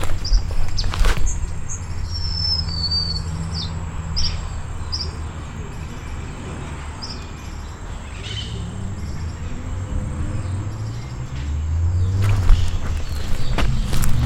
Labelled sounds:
Scaly-breasted Hummingbird (Phaeochroa cuvierii)
- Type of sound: song